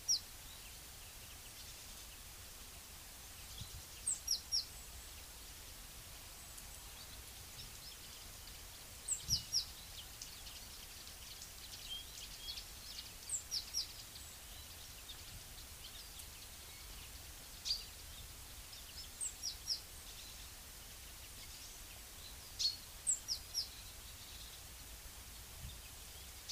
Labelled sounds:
Great Tit (Parus major)
- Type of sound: call